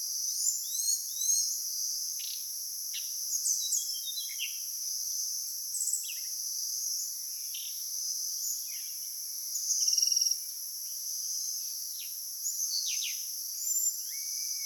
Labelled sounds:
Hill Blue Flycatcher (Cyornis whitei)